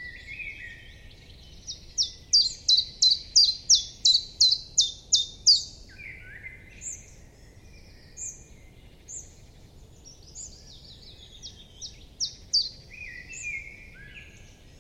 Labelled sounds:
Common Chiffchaff (Phylloscopus collybita)
- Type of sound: song